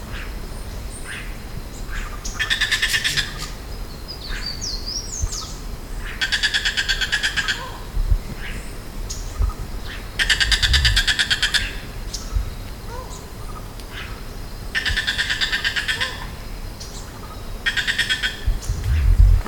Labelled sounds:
Plush-crested Jay (Cyanocorax chrysops)
- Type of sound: song
- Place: Parque Provincial Cruce Caballero, Misiones, Argentina
- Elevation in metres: 650
- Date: 2019-03-24 07:30